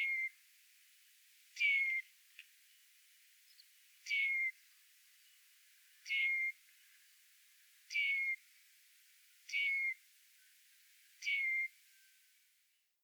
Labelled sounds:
Great Grey Shrike (Lanius excubitor)
- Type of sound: call